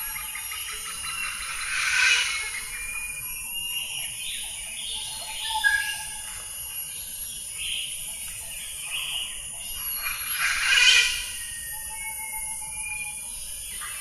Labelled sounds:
Malayan Black Magpie (Platysmurus leucopterus)